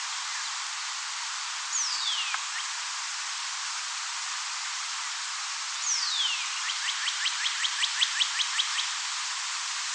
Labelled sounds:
Northern Cardinal (Cardinalis cardinalis)
- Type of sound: song
- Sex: male
- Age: adult
- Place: Norman, Cleveland County, Oklahoma, United States
- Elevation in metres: 340
- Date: 2020-05-02 06:30
- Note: High and low pass filtered (1000, 8000 Hz respectively, 48 dB), and amplified to new peak amplitude of 0.0 in Audacity. Recording equipment: Marantz Solid State Recorder PMD561, Sennheiser Shotgun Microphone MKE 600